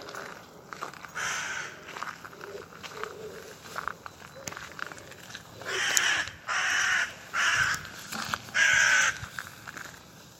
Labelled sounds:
Hooded Crow (Corvus cornix)
- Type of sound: alarm call